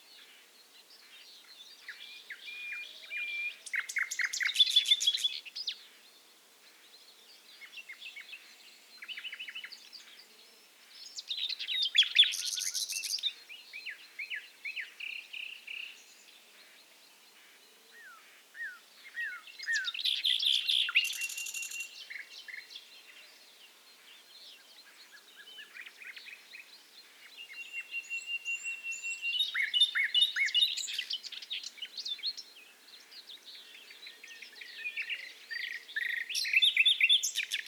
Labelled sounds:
Common Nightingale (Luscinia megarhynchos)
- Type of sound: song